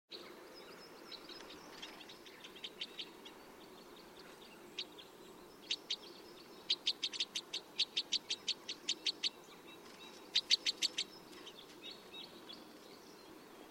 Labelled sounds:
Two-barred Crossbill (Loxia leucoptera)
- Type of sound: call
- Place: Almö, Almnäs Hjo Västergötland, Sweden
- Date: 2011-08-13 08:18
- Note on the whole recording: Mixed feeding flock with Red Crossbill